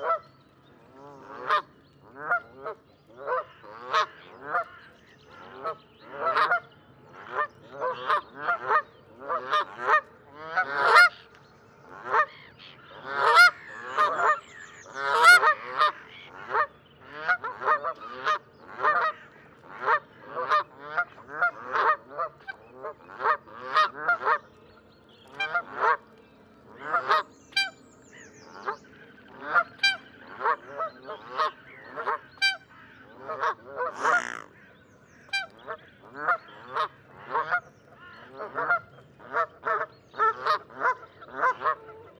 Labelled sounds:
Canada Goose (Branta canadensis)
- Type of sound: call